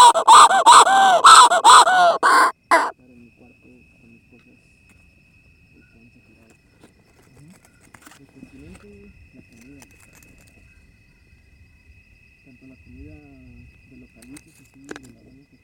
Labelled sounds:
Townsend's Shearwater (Puffinus auricularis)
- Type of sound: call